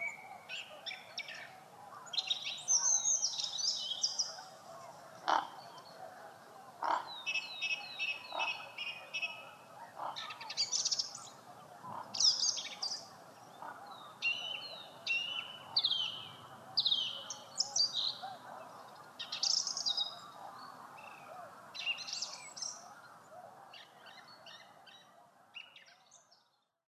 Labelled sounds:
Northern Raven (Corvus corax)
- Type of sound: call